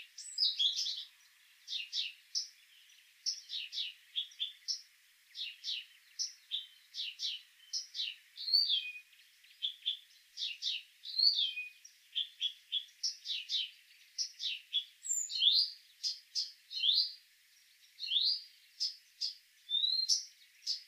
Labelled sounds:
Blyth's Reed Warbler (Acrocephalus dumetorum)
- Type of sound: song